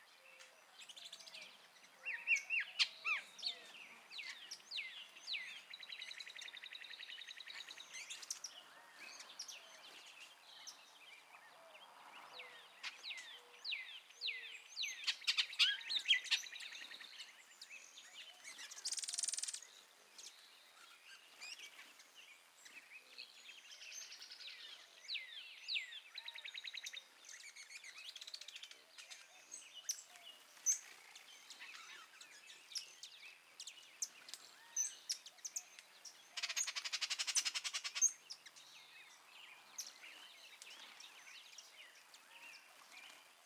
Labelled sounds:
Bullock's Oriole (Icterus bullockii)